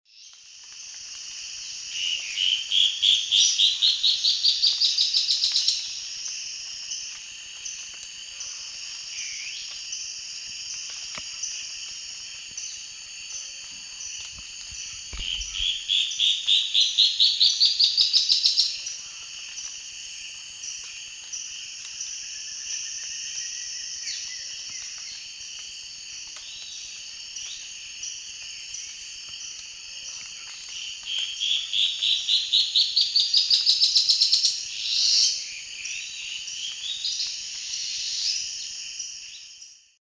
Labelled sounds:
Dusky-throated Antshrike (Thamnomanes ardesiacus)
- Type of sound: song
- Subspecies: ardesiacus
- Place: Sucumbíos: Imuyacocha (Lagartococha), Ecuador
- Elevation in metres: 190